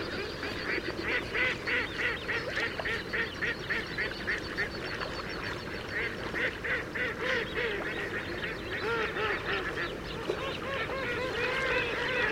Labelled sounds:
Mallard (Anas platyrhynchos)
- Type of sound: call